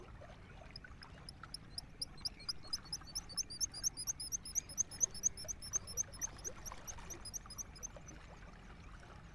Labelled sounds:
Black Guillemot (Cepphus grylle)
- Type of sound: song
- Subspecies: grylle
- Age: adult
- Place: Hirsholmene, Frederikshavn, Denmark
- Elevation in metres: 0
- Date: 2022-06-04 10:45